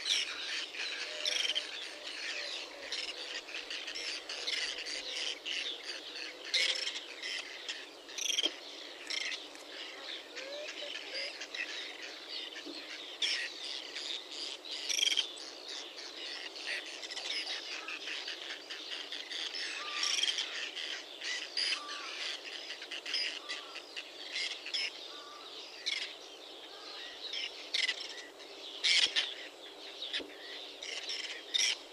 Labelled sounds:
Whiskered Tern (Chlidonias hybrida)